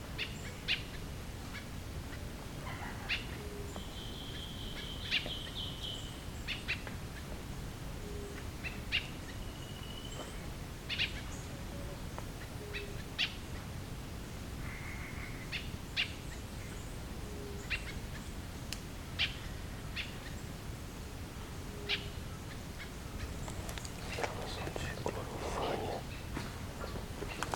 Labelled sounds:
Blue-naped Chlorophonia (Chlorophonia cyanea)
- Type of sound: call
- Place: San Lorenzo road, Santa Marta mountains, Magdalena, Colombia
- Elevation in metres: 2200
- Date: 2016-04-04 07:00